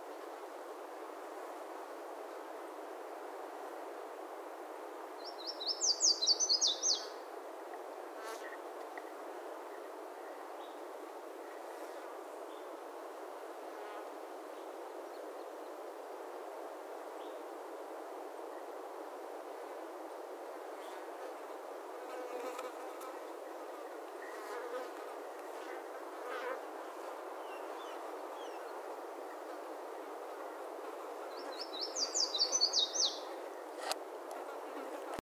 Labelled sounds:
Red-faced Warbler (Cardellina rubrifrons)
- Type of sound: song